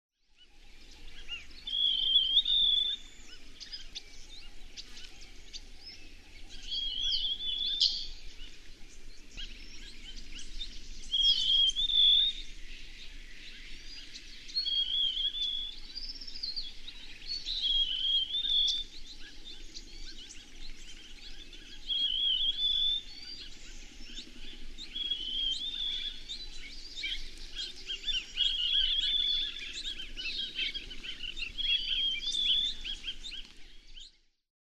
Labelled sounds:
Grey Tit-Flycatcher (Myioparus plumbeus)